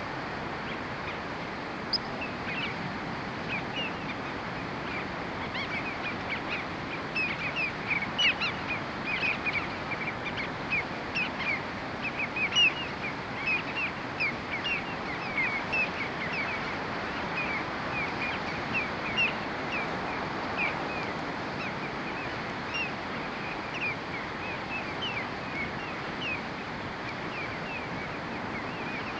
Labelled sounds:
Ruddy Turnstone (Arenaria interpres)